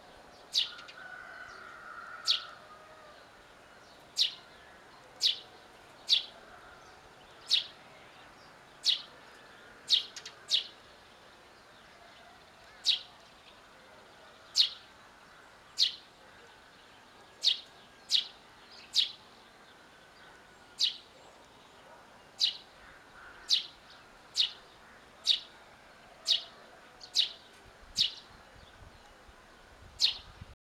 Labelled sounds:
Eurasian Tree Sparrow (Passer montanus)
- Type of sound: song